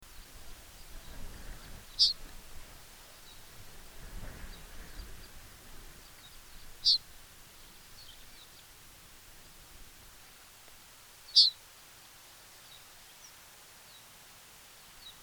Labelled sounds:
Montane Widowbird (Euplectes psammacromius)
- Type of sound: call
- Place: Chelinda camp area, Nyika NP, Rumphi, Northern Region, Malawi
- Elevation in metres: 2300
- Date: 2023-10-05